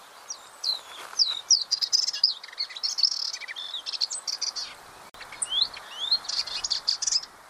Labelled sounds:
Melodious Warbler (Hippolais polyglotta)
- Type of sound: song
- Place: Plouha, Côtes-d'Armor, Bretagne, France
- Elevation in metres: 30
- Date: 2021-05-15 09:00